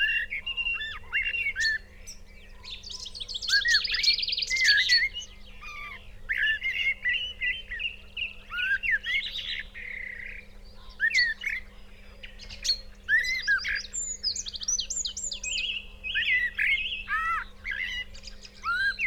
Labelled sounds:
Song Thrush (Turdus philomelos)
- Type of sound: song